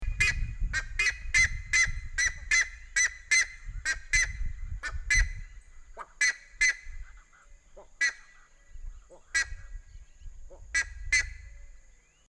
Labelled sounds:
Buff-necked Ibis (Theristicus caudatus)
- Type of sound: call
- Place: Estancia La Asunta, Beni Department, Bolivia
- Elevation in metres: 170
- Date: 2013-05-21 17:00
- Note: Preening and calling; perched high on a dead branch, videotaped event